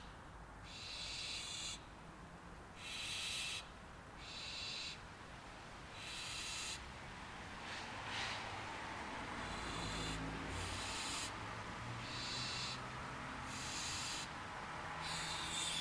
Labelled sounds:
Western Barn Owl (Tyto alba)